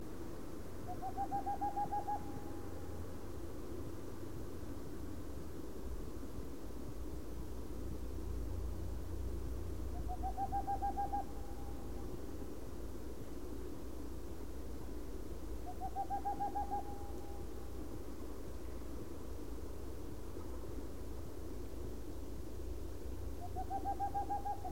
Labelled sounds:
Boreal Owl (Aegolius funereus)
- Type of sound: song
- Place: Straumsbukta SNI, Norway
- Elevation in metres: 25
- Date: 2012-02-12 22:00